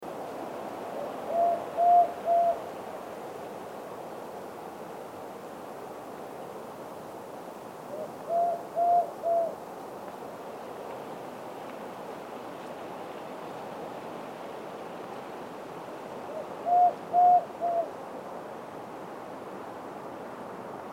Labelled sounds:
Bare-shanked Screech Owl (Megascops clarkii)
- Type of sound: song
- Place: Paraiso Quetzal Lodge, Cartago, Costa Rica
- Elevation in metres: 2800
- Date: 2019-02-14